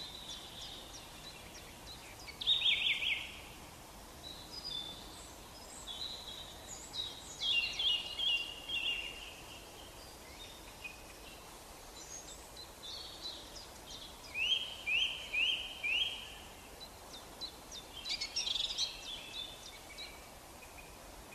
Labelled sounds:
Song Thrush (Turdus philomelos)
- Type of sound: song